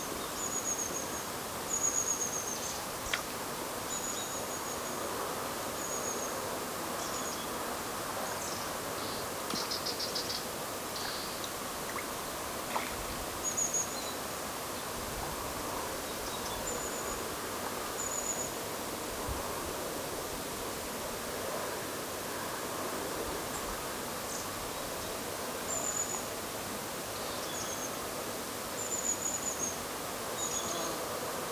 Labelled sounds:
Long-tailed Tit (Aegithalos caudatus)
- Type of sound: call
- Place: Conceição de Tavira, Tavira, Faro, Portugal
- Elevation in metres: 90
- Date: 2018-10-06 17:14